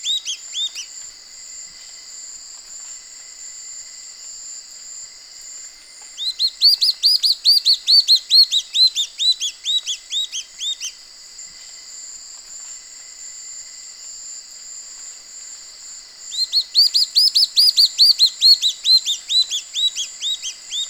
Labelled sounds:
Spot-backed Antbird (Hylophylax naevius)
- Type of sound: song